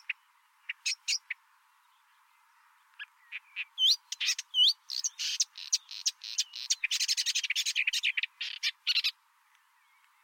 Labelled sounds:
Marsh Warbler (Acrocephalus palustris)
- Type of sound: song